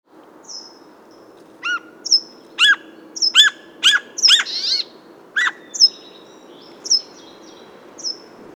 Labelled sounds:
Siberian Jay (Perisoreus infaustus)
- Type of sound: call
- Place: Kiruna, Lappland, Sweden
- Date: 2010-06-27 06:02